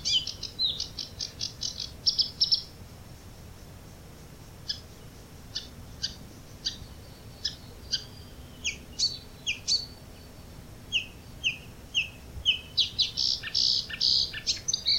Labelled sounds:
Marsh Warbler (Acrocephalus palustris)
- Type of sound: song